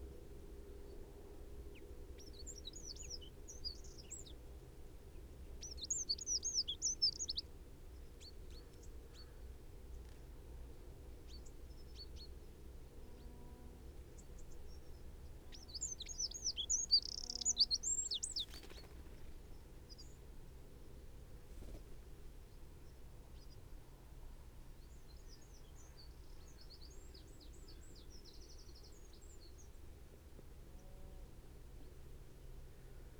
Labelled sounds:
Eurasian Wren (Troglodytes troglodytes)
- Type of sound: song